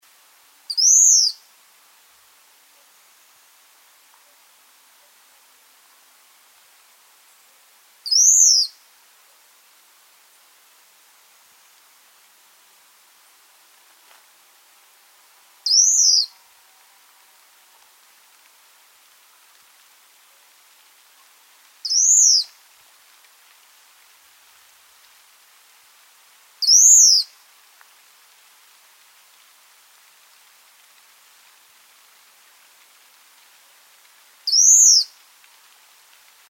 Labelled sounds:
Slaty-backed Chat-Tyrant (Ochthoeca cinnamomeiventris)
- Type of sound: song
- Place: Parque Nacional Podocarpus, sector Cajanuma, Loja, Ecuador
- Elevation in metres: 2600
- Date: 2001-09-24 15:00